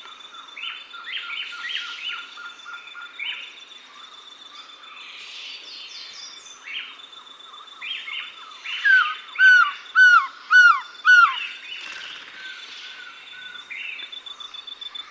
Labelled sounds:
Black-throated Trogon (Trogon rufus)
- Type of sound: song